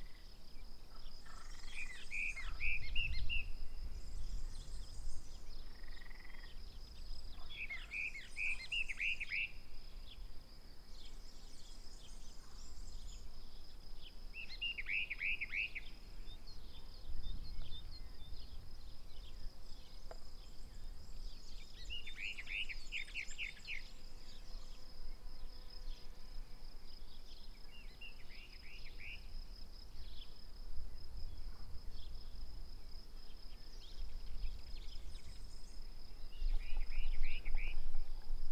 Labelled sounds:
Western Orphean Warbler (Curruca hortensis)